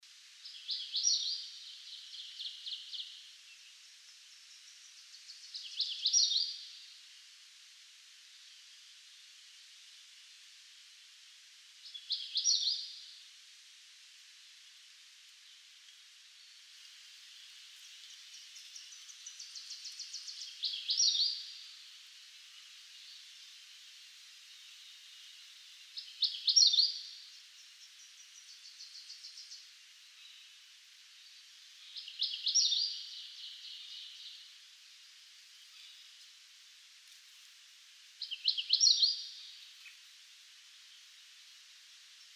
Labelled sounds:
Magnolia Warbler (Setophaga magnolia)
- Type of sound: song
- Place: Fort Nelson, British Columbia, Canada
- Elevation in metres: 460
- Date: 2014-06-17 12:01